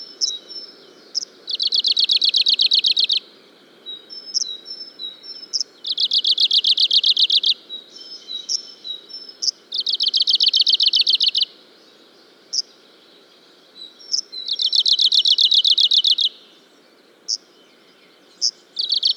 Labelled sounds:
Arctic Warbler (Phylloscopus borealis)
- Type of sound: song